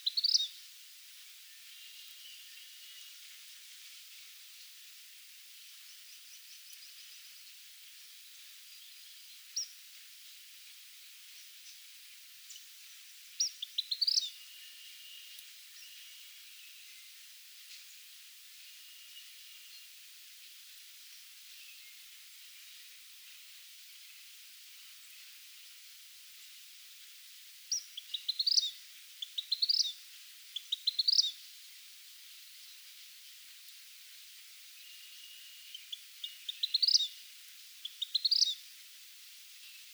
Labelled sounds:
Vermilion Flycatcher (Pyrocephalus obscurus)